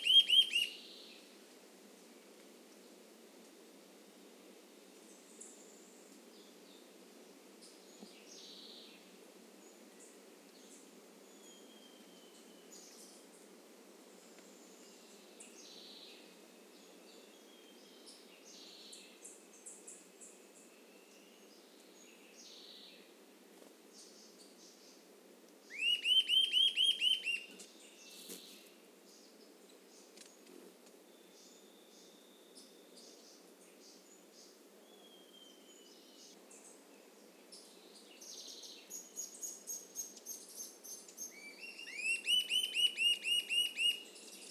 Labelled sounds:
Sibilant Sirystes (Sirystes sibilator)
- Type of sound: song